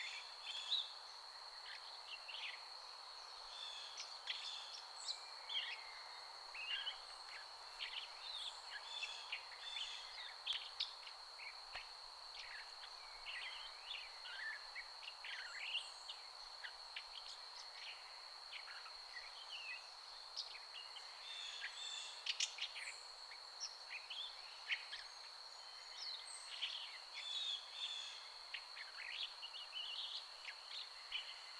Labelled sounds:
Grey Catbird (Dumetella carolinensis)
- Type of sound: subsong